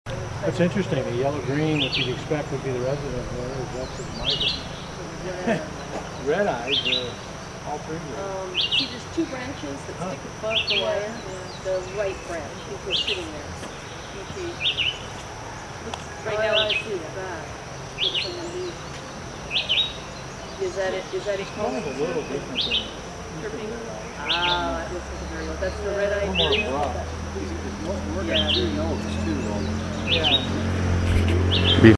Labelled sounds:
Chivi Vireo (Vireo chivi)
- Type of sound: call
- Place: between Minca and RNA El Dorado, Sierra de Santa Marta, Magdalena, Colombia
- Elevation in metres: 800
- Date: 2013-06-13 07:30